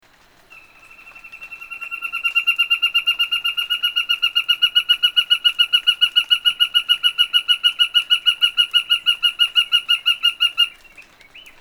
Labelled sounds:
Narino Tapaculo (Scytalopus vicinior)
- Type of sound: song
- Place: RNA Las Tangaras, Choco, Colombia
- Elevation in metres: 1800
- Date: 2011-06-24 07:20